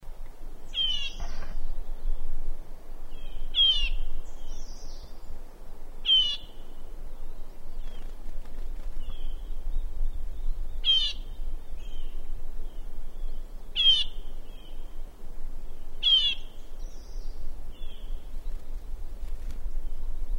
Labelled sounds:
Stripe-throated Yuhina (Yuhina gularis)
- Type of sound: call
- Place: Mandala Pass, Arunachal Pradesh, India
- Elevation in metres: 2500
- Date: 2011-04-15 11:30